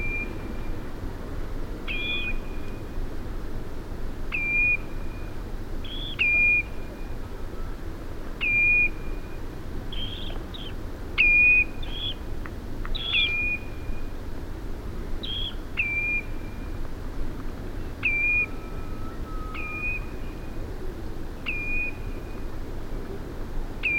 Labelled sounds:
Common Greenshank (Tringa nebularia)
- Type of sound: call